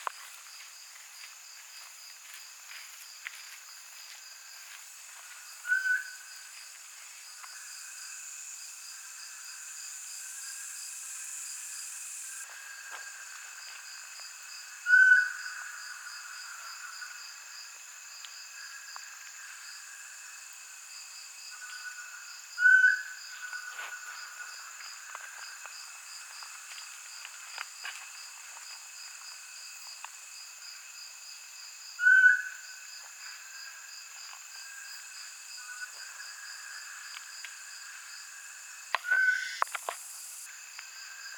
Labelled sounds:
Sulawesi Scops Owl (Otus manadensis)
- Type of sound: call
- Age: adult
- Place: Gadung, Buol Regency, Central Sulawesi, Indonesia
- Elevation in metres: 650
- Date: 2022-09-22 22:00
- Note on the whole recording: Vocalizations from single individual in distant tree